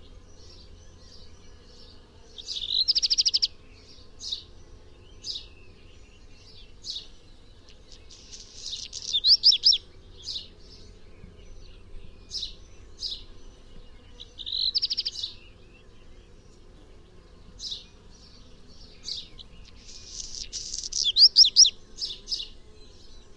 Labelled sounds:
Black Redstart (Phoenicurus ochruros)
- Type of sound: song